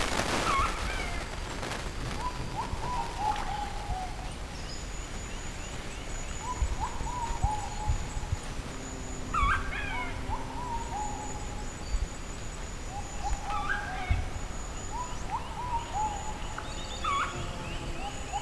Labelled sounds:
Scaly-breasted Woodpecker (Celeus grammicus)
- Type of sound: song
- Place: Anavilhanas Archipelago, Amazonas, Brazil
- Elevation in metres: 10
- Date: 2016-05-14 07:30